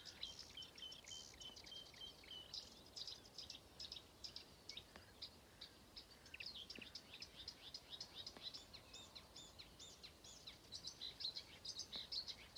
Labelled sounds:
Marsh Warbler (Acrocephalus palustris)
- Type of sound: song